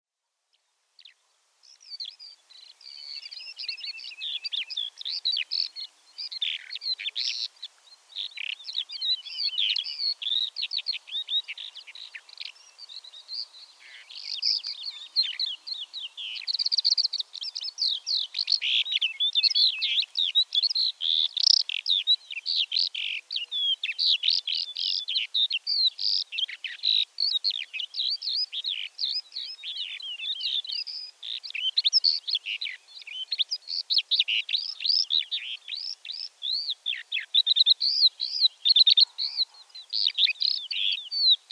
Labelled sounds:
Eurasian Skylark (Alauda arvensis)
- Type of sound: song
- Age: adult
- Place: Arrondissement de Prades (near Tarerach), Pyrénées-Orientales, Occitanie, France
- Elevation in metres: 460
- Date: 2022-03-13 13:38
- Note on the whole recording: Melanocorypha calandra - Calandra Lark or Alauda arvensis - Eurasian Sky Lark ? By the forum, it was identified like Alauda arvensis by Wessel and Elias A. Ryberg. Thanks